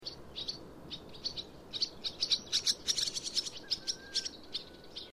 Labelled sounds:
Barn Swallow (Hirundo rustica)
- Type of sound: flight call
- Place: L'Anoia (near El Bruc), Barcelona, Catalunya, Spain
- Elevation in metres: 700
- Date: 2015-06-09 12:10